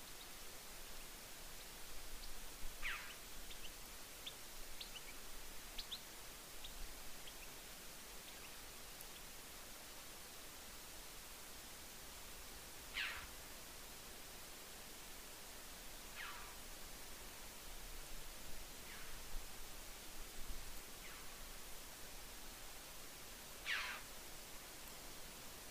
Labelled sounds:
Red-billed Chough (Pyrrhocorax pyrrhocorax)
- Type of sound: call